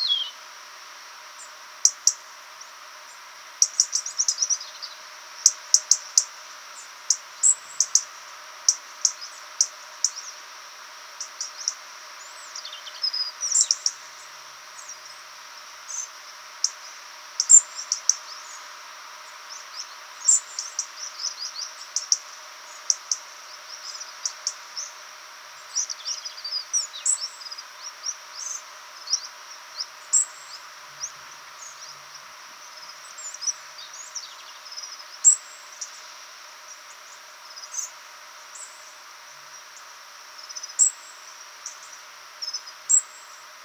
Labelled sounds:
European Robin (Erithacus rubecula)